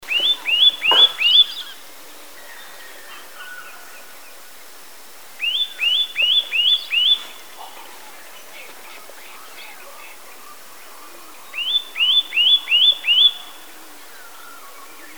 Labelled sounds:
Leaden Flycatcher (Myiagra rubecula)
- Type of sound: song
- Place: Wayau, Indonesia
- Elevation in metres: 8
- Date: 2019-08-29 07:34